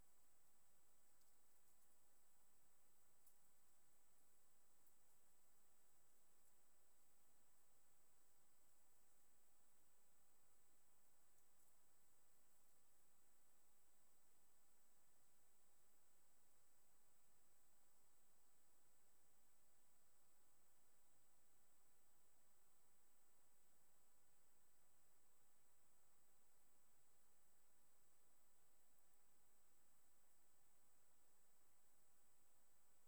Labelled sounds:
Speckled Bush-cricket (Leptophyes punctatissima)
- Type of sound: calling song